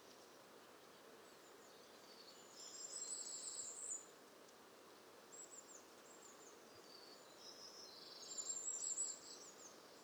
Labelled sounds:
Common Firecrest (Regulus ignicapilla)
- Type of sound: song
- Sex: male
- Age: adult
- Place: Valle del Liebana, Spain
- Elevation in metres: 800
- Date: 2024-03-12 10:30
- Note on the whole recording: Bird singing perched on an oak branch. Habitat: mountain, oak forest